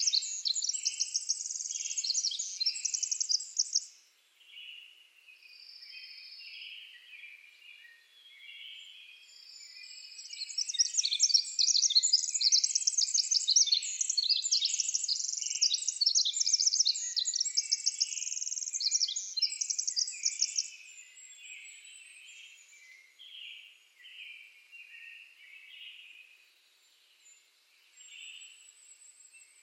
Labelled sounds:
Pacific Wren (Troglodytes pacificus)
- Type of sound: song